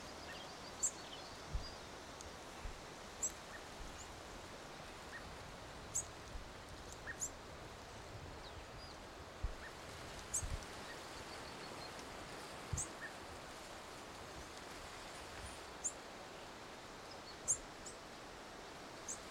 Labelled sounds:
Diademed Tanager (Stephanophorus diadematus)
- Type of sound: call
- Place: Ubajay, Colón, Entre Ríos, Argentina
- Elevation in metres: 10
- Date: 2022-11-10 08:00